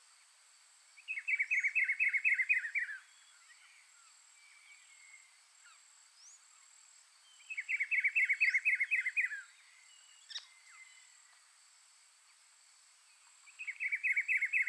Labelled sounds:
Rufous-browed Peppershrike (Cyclarhis gujanensis)